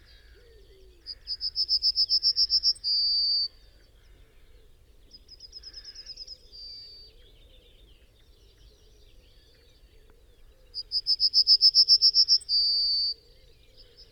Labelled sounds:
Yellowhammer (Emberiza citrinella)
- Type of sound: song